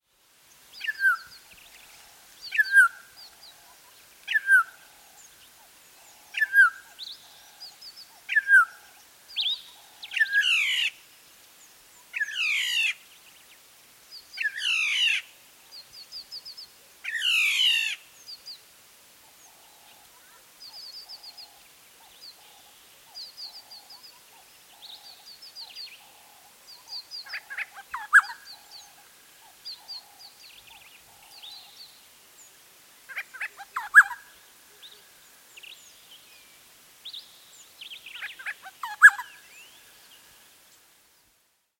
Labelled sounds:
Black-headed Oriole (Oriolus larvatus)
- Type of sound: call, song
- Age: adult
- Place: Southwell, near Grahamstown, Western District, Eastern Cape, South Africa
- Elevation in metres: 220
- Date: 2021-05-18 08:58
- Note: Calling from a tree canopy in valley bush